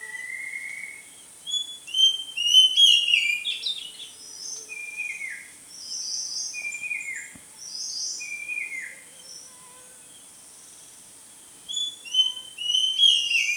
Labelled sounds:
Blue-black Grosbeak (Cyanoloxia cyanoides)
- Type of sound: song